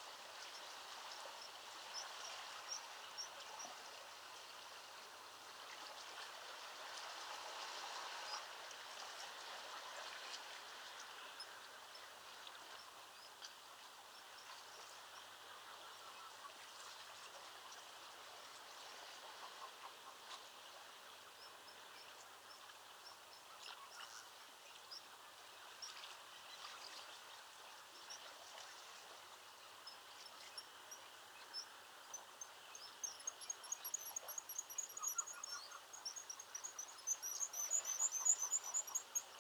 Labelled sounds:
Black Guillemot (Cepphus grylle)